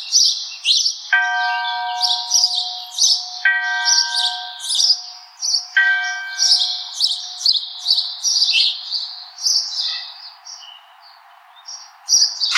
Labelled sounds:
House Sparrow (Passer domesticus)
- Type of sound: call